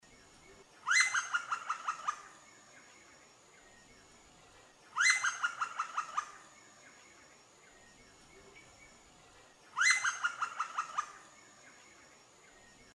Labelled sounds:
Kaempfer's Woodpecker (Celeus obrieni)
- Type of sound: song
- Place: Carajás National Park - Parauapebas - Pará - Brasíl, Brazil
- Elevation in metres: 240
- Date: 2017-12-03 11:00